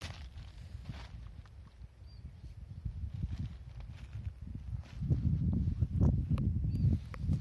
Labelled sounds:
Common Chiffchaff (Phylloscopus collybita)
- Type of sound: call
- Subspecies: tristis
- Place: Luvia, Säppi, Finland
- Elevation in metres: 0
- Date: 2019-09-28 08:30